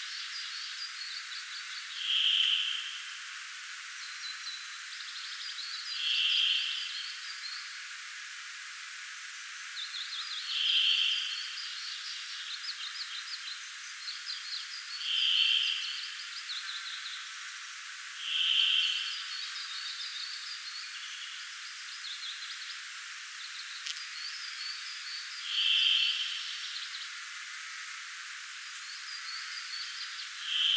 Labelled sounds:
Brambling (Fringilla montifringilla)
- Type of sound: call